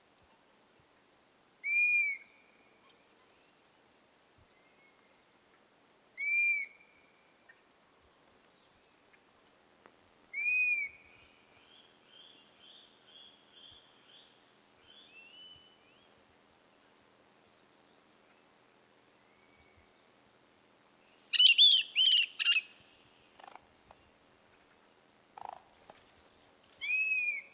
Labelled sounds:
Dusky-capped Flycatcher (Myiarchus tuberculifer)
- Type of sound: call